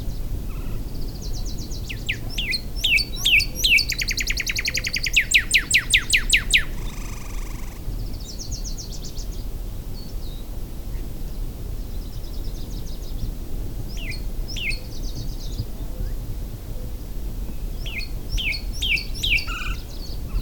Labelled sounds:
Northern Cardinal (Cardinalis cardinalis)
- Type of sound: song
- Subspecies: superbus
- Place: Agua Caliente Park, Pima Co., AZ, United States
- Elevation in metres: 850
- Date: 2022-03-17 08:00